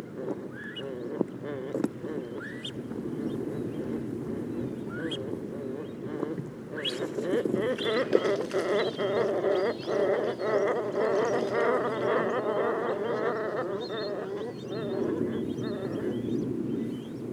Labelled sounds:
Orinoco Goose (Neochen jubata)
- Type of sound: call, flight call
- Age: adult
- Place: Est Parraga, Yacuma, Beni Department, Bolivia
- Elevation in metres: 150
- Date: 2023-08-31 10:27